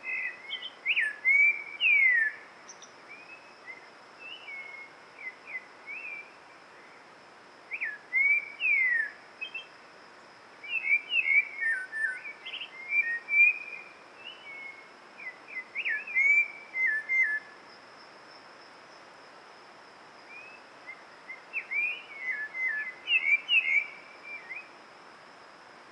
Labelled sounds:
Rufous-bellied Thrush (Turdus rufiventris)